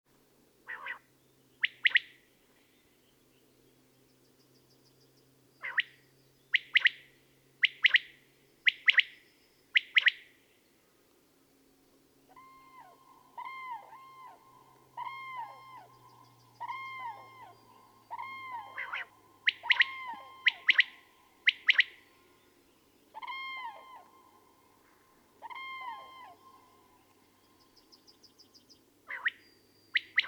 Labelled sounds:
Common Quail (Coturnix coturnix)
- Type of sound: call, song
- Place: Årebolet, Tibro, Västergötland, Sweden
- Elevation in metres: 120
- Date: 2014-07-20 04:09